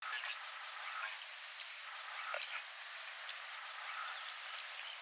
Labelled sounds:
Little Bee-eater (Merops pusillus)
- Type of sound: call
- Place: Serengeti, Mara Region, Tanzania
- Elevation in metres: 1500
- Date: 2018-06-11 16:00
- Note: 6 identical calls emitted at 5000 hz recorded while we observed a Leopard in a tree. An opinion ? Confirmation by Peter Boesman